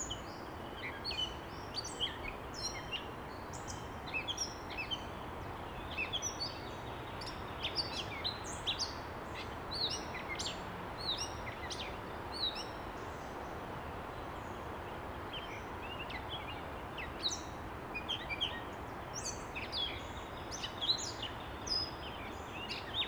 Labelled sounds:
Grey Catbird (Dumetella carolinensis)
- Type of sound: song